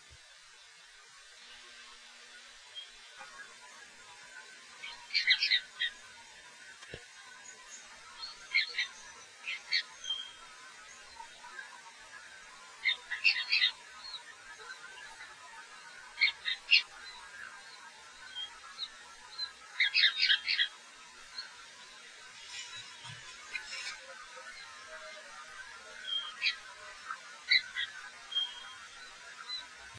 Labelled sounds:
Greater Wagtail-Tyrant (Stigmatura budytoides)